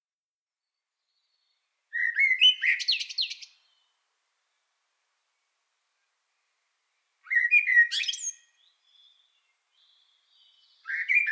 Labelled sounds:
Common Blackbird (Turdus merula)
- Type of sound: dawn song
- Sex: male
- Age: adult
- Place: Essen-Werden, Ruhrgebiet, Nordrhein-Westfalen, Germany
- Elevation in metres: 80
- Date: 2018-04-01 05:46
- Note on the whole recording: 83 - HLA18